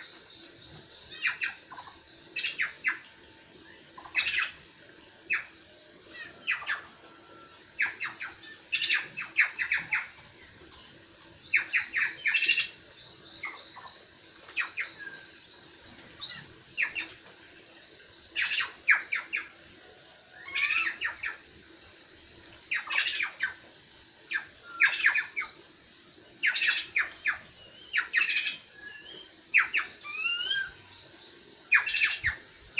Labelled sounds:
Black-chested Jay (Cyanocorax affinis)